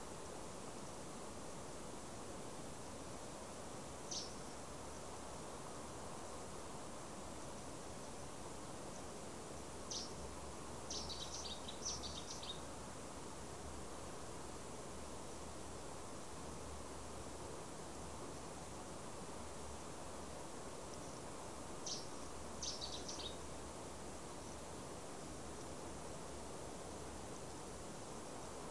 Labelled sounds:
Cetti's Warbler (Cettia cetti)
- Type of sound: song